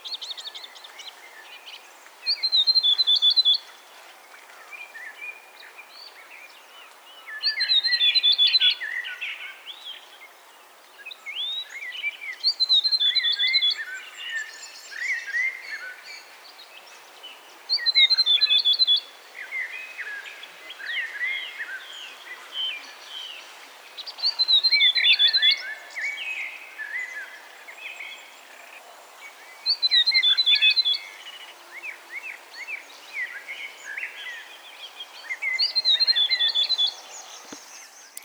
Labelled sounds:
Tomtit (Petroica macrocephala)
- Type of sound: song